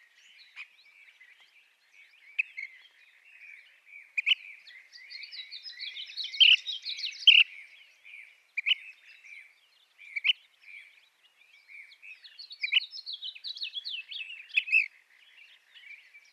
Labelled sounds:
Ash-throated Flycatcher (Myiarchus cinerascens)
- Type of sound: call